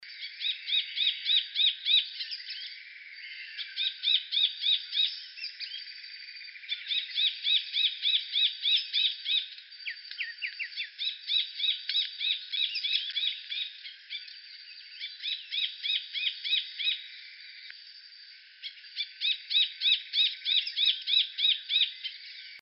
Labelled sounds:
Grey-eyed Greenlet (Hylophilus amaurocephalus)
- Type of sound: song
- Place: Inhotim, Brumadinho, Minas Gerais State, Brazil
- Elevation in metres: 800
- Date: 2009-12-18 10:34